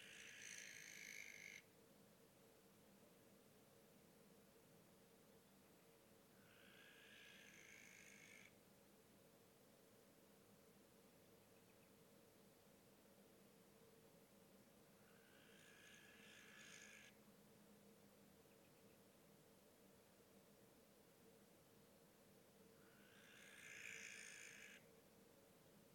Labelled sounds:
Western Barn Owl (Tyto alba)
- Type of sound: song